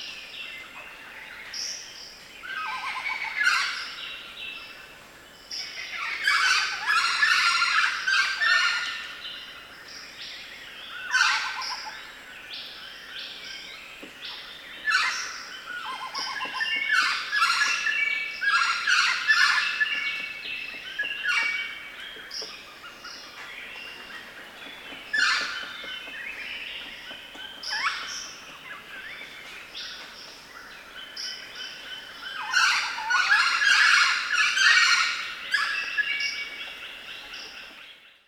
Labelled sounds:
Great Slaty Woodpecker (Mulleripicus pulverulentus)
- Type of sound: call